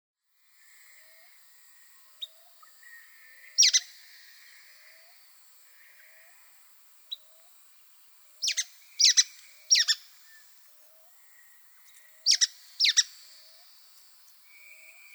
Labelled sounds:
Brown-headed Nuthatch (Sitta pusilla)
- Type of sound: call, song
- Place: Three Lakes WMA, Kenansville, Osceola, Florida, United States
- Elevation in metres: 20
- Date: 2013-06-08 08:52
- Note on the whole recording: bird seen, no playback